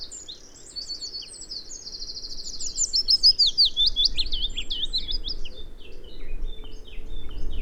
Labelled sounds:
Willow Warbler (Phylloscopus trochilus)
- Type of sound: song
- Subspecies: trochilus
- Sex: male
- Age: adult
- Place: Ryedale District (near West Lutton), North Yorkshire, England, United Kingdom
- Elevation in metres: 100
- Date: 2022-05-21 07:23